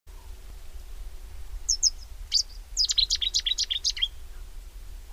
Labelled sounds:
Cetti's Warbler (Cettia cetti)
- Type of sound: song
- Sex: male
- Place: doñana visitable, sevilla, andalucía, Spain
- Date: 2016-12-29
- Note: Grabado en zona de marisma abierta con algunos tarays y praderas de almajo